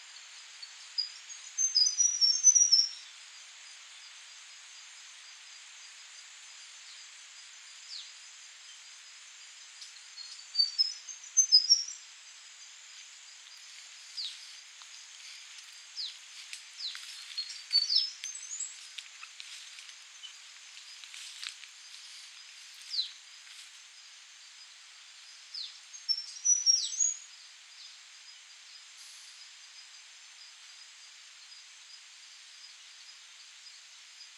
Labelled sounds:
Grey Fantail (Rhipidura albiscapa)
- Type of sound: song